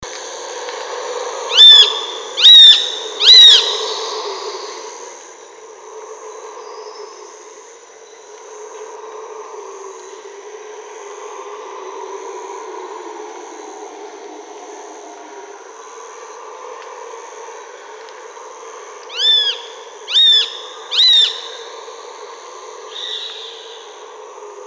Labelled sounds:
Roadside Hawk (Rupornis magnirostris)
- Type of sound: song
- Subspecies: magnirostris
- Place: Chocopot, nw Paramaribo, Suriname
- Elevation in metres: 10
- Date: 2019-07-23 07:13
- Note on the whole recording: Two birds with one vocalizing